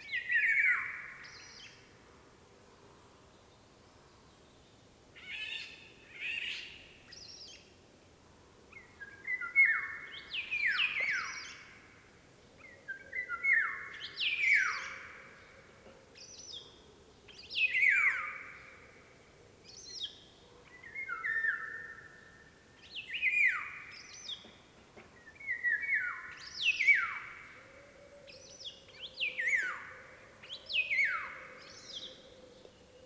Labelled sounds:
Eurasian Golden Oriole (Oriolus oriolus)